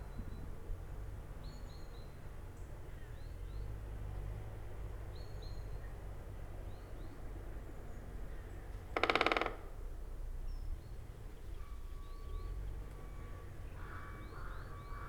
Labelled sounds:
Great Spotted Woodpecker (Dendrocopos major)
- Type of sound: drumming